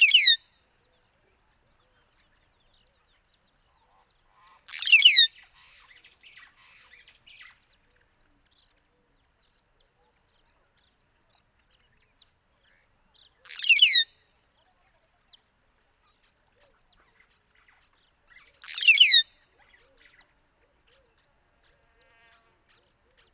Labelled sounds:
White-headed Buffalo Weaver (Dinemellia dinemelli)